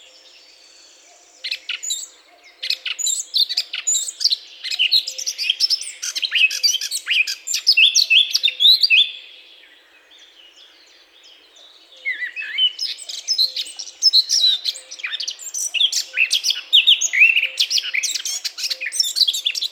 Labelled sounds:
Eurasian Blackcap (Sylvia atricapilla)
- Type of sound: song